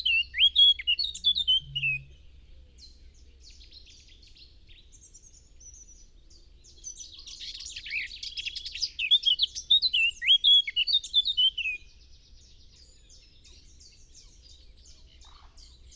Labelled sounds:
Eurasian Blackcap (Sylvia atricapilla)
- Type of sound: song